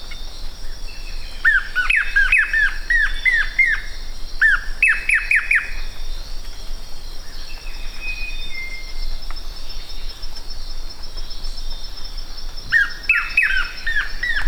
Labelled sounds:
Blackish Antbird (Cercomacroides nigrescens)